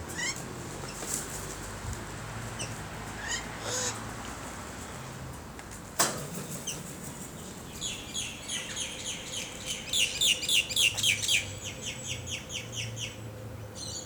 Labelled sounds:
Common Myna (Acridotheres tristis)
- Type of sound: song